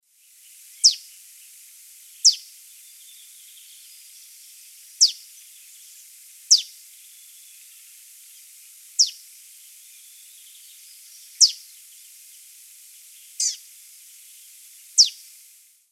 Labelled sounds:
Lined Seedeater (Sporophila lineola)
- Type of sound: call
- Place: Punto Alto, Alto Paraguay, Paraguay
- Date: 2003-01-13